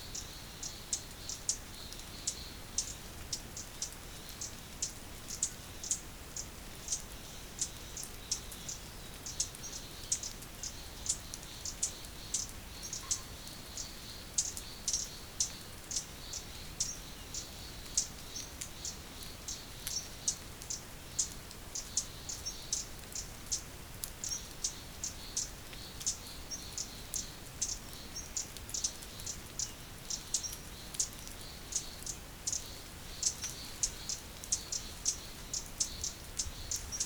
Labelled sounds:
Yellow-bellied Bush Warbler (Horornis acanthizoides)
- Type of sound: call
- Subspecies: concolor
- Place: Dongpu Lodge, Yushan National Park, Taiwan
- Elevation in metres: 2600
- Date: 2011-07-01 17:08